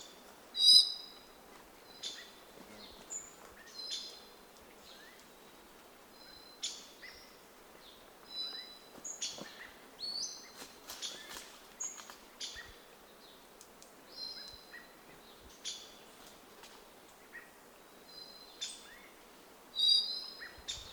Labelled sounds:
Brown-backed Solitaire (Myadestes occidentalis)
- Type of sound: call
- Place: Reserva Monte Mojino, Sonora, Mexico
- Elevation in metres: 320
- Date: 2013-12-16 14:00
- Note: Several individuals calling in a riparian drainage